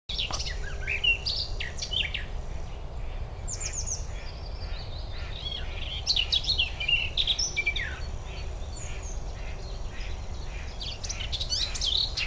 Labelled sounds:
Garden Warbler (Sylvia borin)
- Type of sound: song
- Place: Dahme-Spreewald (near Heidesee), Brandenburg, Germany
- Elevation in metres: 30
- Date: 2014-04-28 06:45